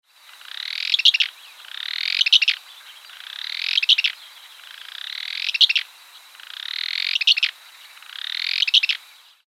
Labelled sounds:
Tawny-crowned Pygmy Tyrant (Euscarthmus meloryphus)
- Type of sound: song
- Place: PN Iguazu, Misiones, Argentina
- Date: 1996-08-20